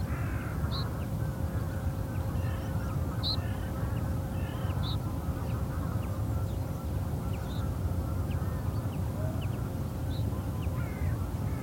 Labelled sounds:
Common Reed Bunting (Emberiza schoeniclus)
- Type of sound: flight call
- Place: Arrondissement Antwerpen (near Kalmthout), Antwerp, Flanders, Belgium
- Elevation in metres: 20
- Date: 2022-09-22 10:00